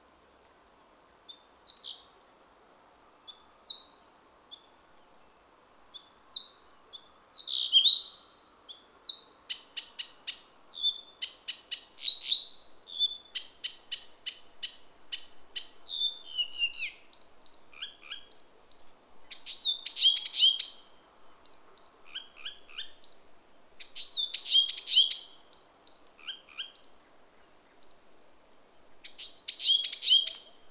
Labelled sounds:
Blyth's Reed Warbler (Acrocephalus dumetorum)